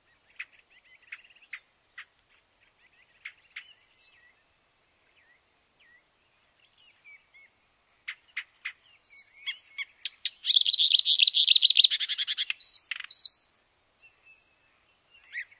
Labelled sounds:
Marsh Warbler (Acrocephalus palustris)